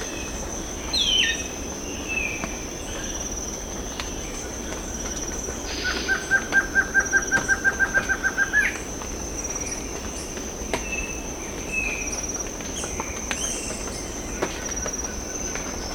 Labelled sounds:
Black-crowned Antshrike (Thamnophilus atrinucha)
- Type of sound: song